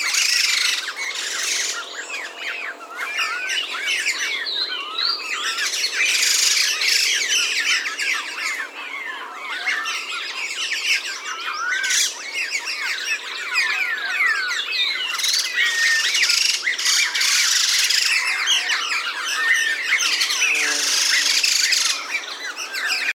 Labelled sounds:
White-cheeked Laughingthrush (Pterorhinus vassali)
- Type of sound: call